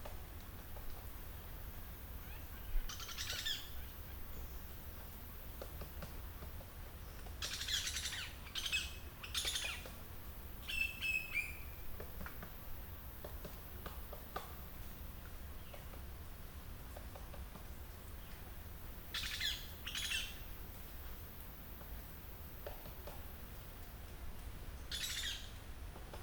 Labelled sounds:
Cinnamon Woodpecker (Celeus loricatus)